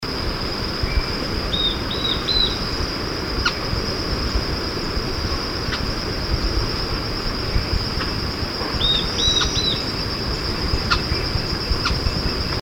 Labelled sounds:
Tumbes Pewee (Contopus punensis)
- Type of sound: call, song
- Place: Guayas: 13.5 km N Salanguillo, Ecuador
- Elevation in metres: 620
- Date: 1992-07-17 16:19